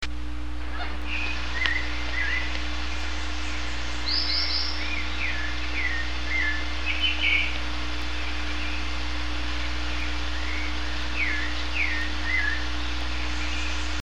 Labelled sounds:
White-lored Tyrannulet (Ornithion inerme)
- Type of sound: song
- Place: Brazil Parque Dois Irmãos, Recife, Pernambuco, Brazil
- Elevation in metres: 0
- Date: 2003-11-04 16:00